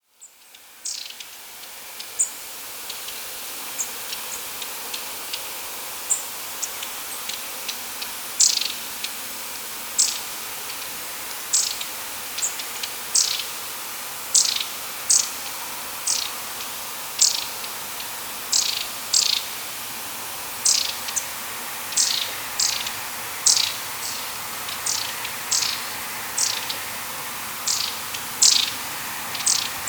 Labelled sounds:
Long-tailed Tit (Aegithalos caudatus)
- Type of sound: call
- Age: adult
- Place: Vinderup, Holstebro Municipality, Central Denmark Region, Denmark
- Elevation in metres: 50
- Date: 2023-01-27 15:36
- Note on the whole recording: A flock foraging in birch. Much moving around and interaction between the birds. Some low frequency noise reduction to dampen the sound of traffic behind the birds